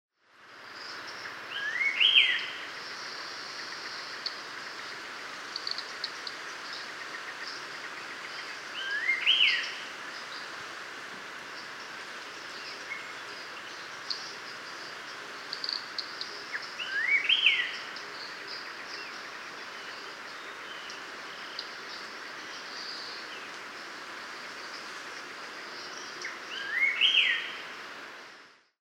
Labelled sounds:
Waller's Starling (Onychognathus walleri)